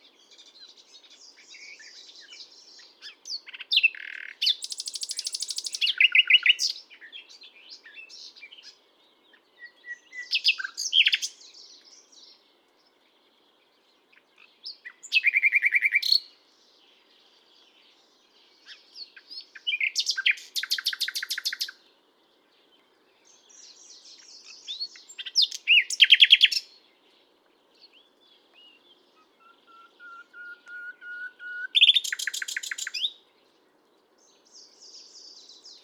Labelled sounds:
Common Nightingale (Luscinia megarhynchos)
- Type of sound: song